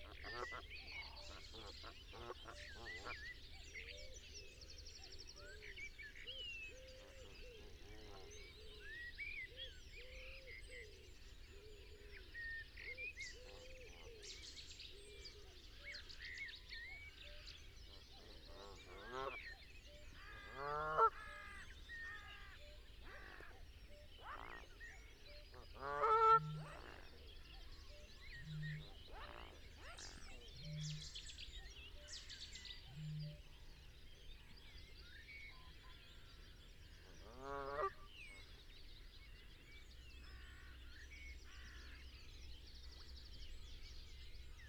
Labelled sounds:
Canada Goose (Branta canadensis)